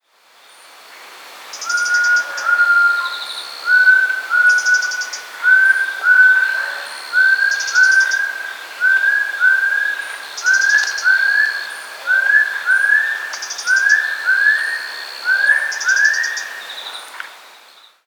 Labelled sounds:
Rufous-throated Partridge (Arborophila rufogularis)
- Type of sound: song
- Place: Doi Pha Hom Pok National Park (Doi Lang East), Thailand
- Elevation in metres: 1800
- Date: 2020-12-17 17:36